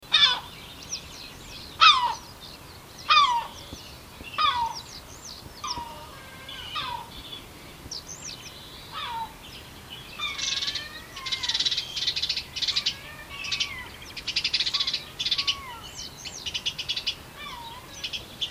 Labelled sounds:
Yellow-legged Gull (Larus michahellis)
- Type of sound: alarm call
- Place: France Le Teich, Gironde, Aquitaine, France
- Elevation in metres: 0
- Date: 2013-06-14 12:30